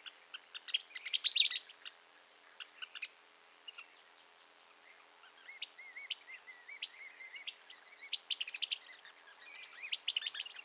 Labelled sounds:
Western Kingbird (Tyrannus verticalis)
- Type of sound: dawn song